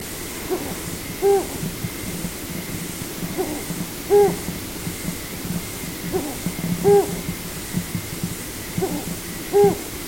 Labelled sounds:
Flammulated Owl (Psiloscops flammeolus)
- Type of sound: call
- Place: Islip Saddle, San Gabriel Mountains, Los Angeles County, California, United States
- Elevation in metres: 2000
- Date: 2017-07-14 22:14